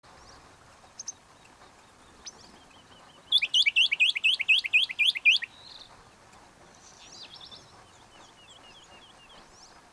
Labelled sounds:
Western Rock Nuthatch (Sitta neumayer)
- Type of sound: call, song
- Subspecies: rupicola
- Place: Büzeyir, Lerik, Ardabil Province, Azerbaijan
- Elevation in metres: 1500
- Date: 2019-04-12 07:00